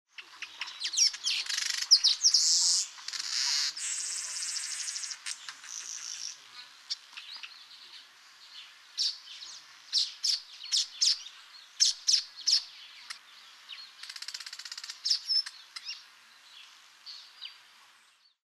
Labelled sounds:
Southern Masked Weaver (Ploceus velatus)
- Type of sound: song and call
- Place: Namibgrens guest farm, Namibia
- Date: 2016-11-06 9:00